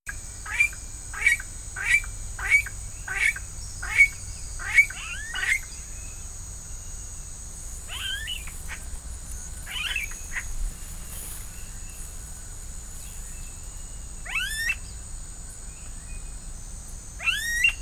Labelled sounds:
Smooth-billed Ani (Crotophaga ani)
- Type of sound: song
- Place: San Francisco Nature Reserve, Torti, Panama
- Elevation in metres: 320
- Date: 2017-06-07 09:09
- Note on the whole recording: Anis singing in small trees about 5 m from me